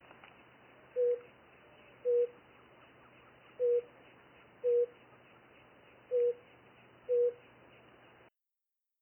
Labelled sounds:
Blue Ground Dove (Claravis pretiosa)
- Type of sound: song
- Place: Icém, State of São Paulo, Brazil
- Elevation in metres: 460
- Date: 2021-01-10 10:30